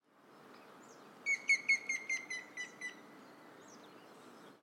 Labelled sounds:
Grey-headed Woodpecker (Picus canus)
- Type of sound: song
- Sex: male
- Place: Kudowa-Zdrój, kłodzki, Województwo dolnośląskie, Poland
- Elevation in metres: 360
- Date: 2023-03-30 11:50